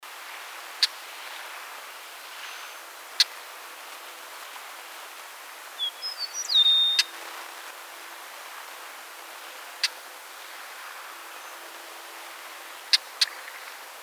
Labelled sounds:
Brewer's Blackbird (Euphagus cyanocephalus)
- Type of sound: call
- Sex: male
- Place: Illinois Beach State Park South, Lake County, Illinois, United States
- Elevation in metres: 180
- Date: 2016-05-30 08:48
- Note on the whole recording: Light background static from Lake Michigan